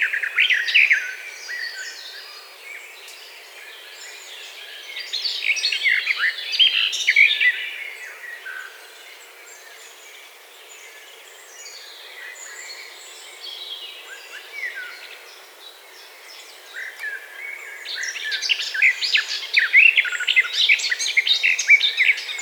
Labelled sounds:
Garden Warbler (Sylvia borin)
- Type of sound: song